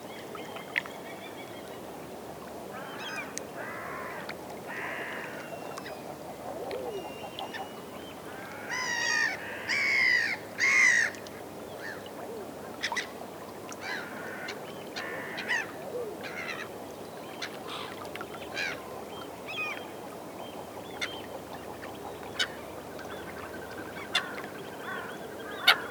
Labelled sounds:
Black-headed Gull (Chroicocephalus ridibundus)
- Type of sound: call